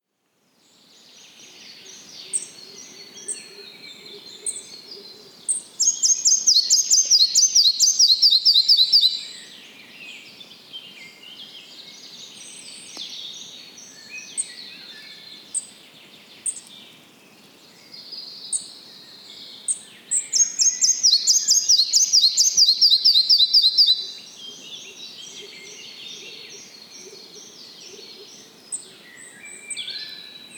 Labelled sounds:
Red-breasted Flycatcher (Ficedula parva)
- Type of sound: song
- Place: Bavarian Forest National Park (near Sankt Oswald-Riedlhütte), Niederbayern, Bayern, Germany
- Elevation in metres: 1000
- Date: 2015-05-16 07:30